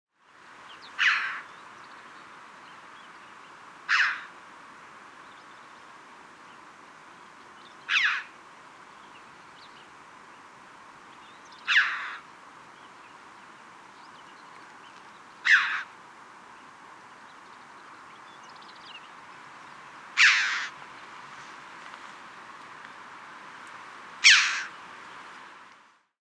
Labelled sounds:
Red-billed Chough (Pyrrhocorax pyrrhocorax)
- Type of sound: call
- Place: Le Monêtier-les-Bains, Hautes-Alpes, Provence-Alpes-Côte d'Azur, France
- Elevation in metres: 2100
- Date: 2011-05-19